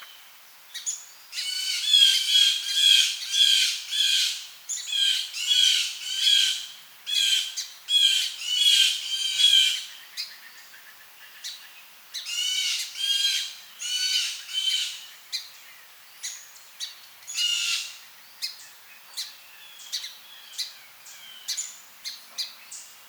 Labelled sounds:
Blue Jay (Cyanocitta cristata)
- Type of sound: call
- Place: Openlands Lakeshore Preserve, Lake County, Illinois, United States
- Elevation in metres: 200
- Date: 2020-07-07 08:10
- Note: Group of unseen jays in midstory canopy. Some light wind and high humidity. Partly cloudy skies with temps in the upper 70s